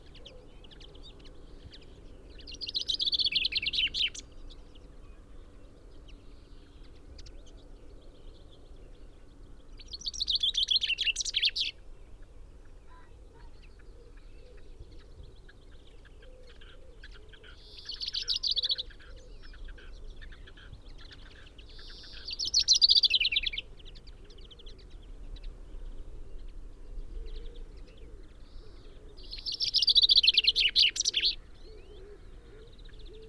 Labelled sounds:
Common Chaffinch (Fringilla coelebs)
- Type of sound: song
- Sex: male
- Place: Ryedale (near West Lutton), North Yorkshire, England, United Kingdom
- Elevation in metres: 100
- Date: 2014-03-09 07:09